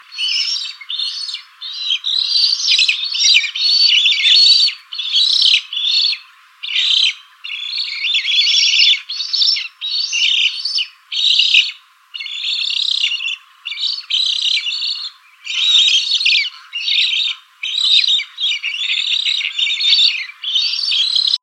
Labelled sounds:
African Spoonbill (Platalea alba)
- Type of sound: begging call
- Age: juvenile
- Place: City of Matlosana (near Stilfontein), Southern DC, North West, South Africa
- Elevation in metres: 1400
- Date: 2021-04-20 14:00
- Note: Birds calling from nest on top of trees. In a pan in the middle of the town